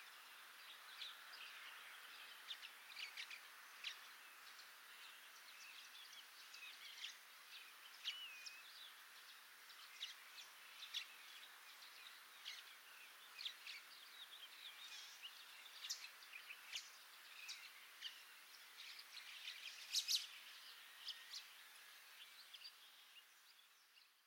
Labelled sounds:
Sudan Golden Sparrow (Passer luteus)
- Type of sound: call
- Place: Langue de Barbarie NP, Saint-Louis, Senegal
- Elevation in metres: 0
- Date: 2015-04-06 08:15
- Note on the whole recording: Small flock calling while feeding in trees. Goats in background